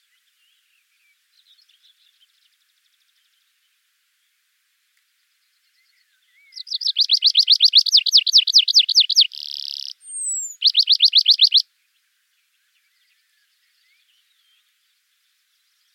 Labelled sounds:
Tree Pipit (Anthus trivialis)
- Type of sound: song